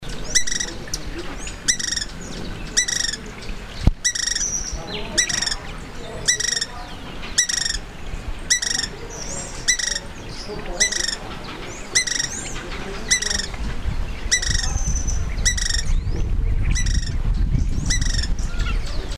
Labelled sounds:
Brazilian Ruby (Clytolaema rubricauda)
- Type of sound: song
- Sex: male
- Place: São Luiz do Paraitinga, São Paulo, Brazil
- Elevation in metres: 1000
- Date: 2011-11-04 07:30